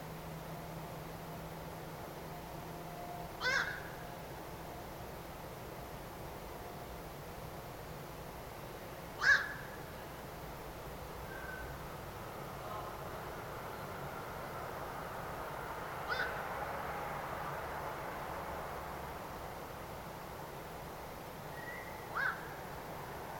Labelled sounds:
Black-crowned Night Heron (Nycticorax nycticorax)
- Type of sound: nocturnal flight call
- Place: Châlons-en-Champagne, Marne, Grand Est, France
- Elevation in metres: 80
- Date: 2020-04-27 01:30